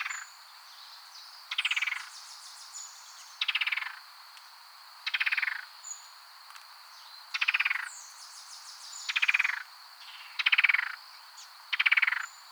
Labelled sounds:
Slaty Spinetail (Synallaxis brachyura)
- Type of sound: song